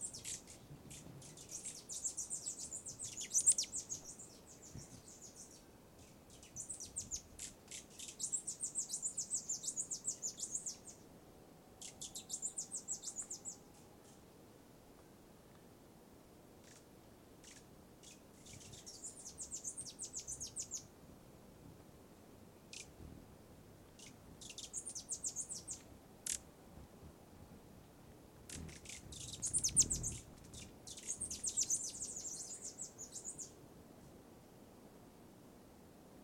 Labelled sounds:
Tyrian Metaltail (Metallura tyrianthina)
- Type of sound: song